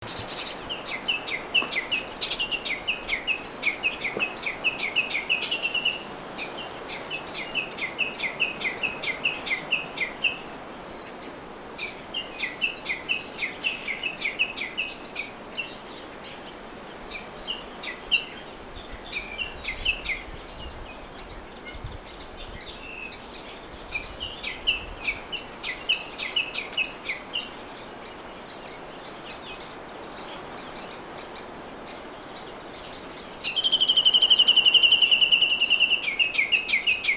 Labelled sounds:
Japanese Bush Warbler (Horornis diphone)
- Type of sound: call, trill
- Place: Waikamoi Reserve, Haleakala, Maui Island, Hawaii, United States
- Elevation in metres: 1850
- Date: 2010-06-21 10:00